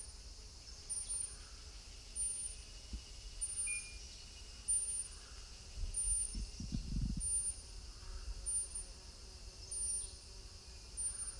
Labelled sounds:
Bornean Stubtail (Urosphena whiteheadi)
- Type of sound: call
- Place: Gunung Alab Tambunan Substation, Crocker Range National Park, Sabah, Malaysia
- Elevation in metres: 1900
- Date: 2023-03-28 16:20